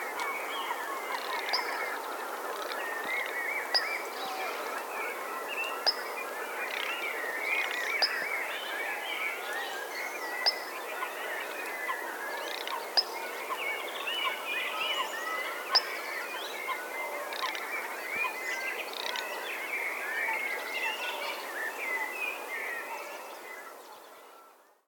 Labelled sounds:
Garganey (Spatula querquedula)
- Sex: male
- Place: Chablais de Cudrefin, VD, Switzerland
- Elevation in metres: 420
- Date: 2021-03-25 19:00